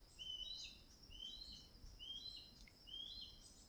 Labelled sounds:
Harris's Hawk (Parabuteo unicinctus)
- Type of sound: call
- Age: juvenile
- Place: Ubajay, Departamento Colón, Entre Ríos, Argentina
- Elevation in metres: 30
- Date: 2021-01-31 10:00